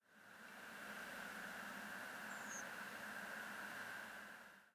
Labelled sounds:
Redwing (Turdus iliacus)
- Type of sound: nocturnal flight call
- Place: Tychy Hetmańska (near Tychy), Tychy, śląskie, Poland
- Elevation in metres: 260
- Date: 2019-11-27 17:28